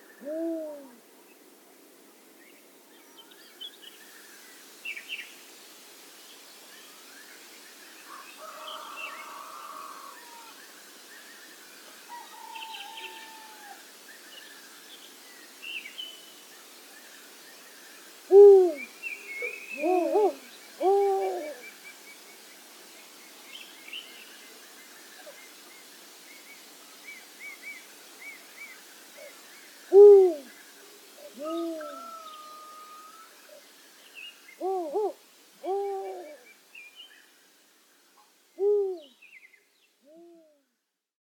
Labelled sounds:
Spotted Eagle-Owl (Bubo africanus)
- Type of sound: duet